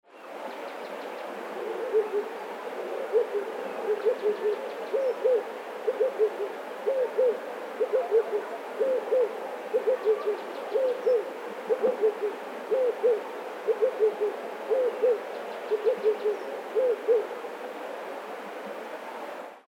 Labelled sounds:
Red-eyed Dove (Streptopelia semitorquata)
- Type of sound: song
- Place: Mgahinga National Park, Kisoro, Uganda
- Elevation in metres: 2400
- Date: 2015-02-24 07:24